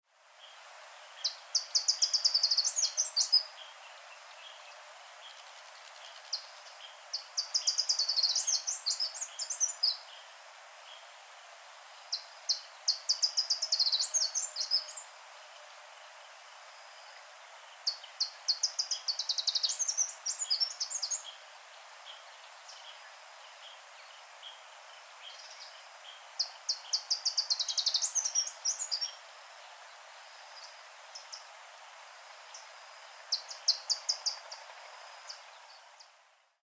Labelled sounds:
Purple-banded Sunbird (Cinnyris bifasciatus)
- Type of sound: song
- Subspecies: microrhynchus
- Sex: male
- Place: Gembe Hills, Kenya
- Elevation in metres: 1350
- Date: 2017-11-27 10:30